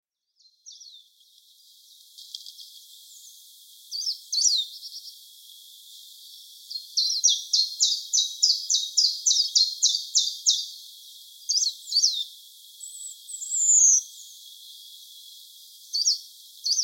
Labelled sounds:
Hume's Leaf Warbler (Phylloscopus humei)
- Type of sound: call, song
- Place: Katwijk a/d Rijn, Netherlands
- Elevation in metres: 5
- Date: 2012-04-14 9:45
- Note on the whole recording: two types of calls and song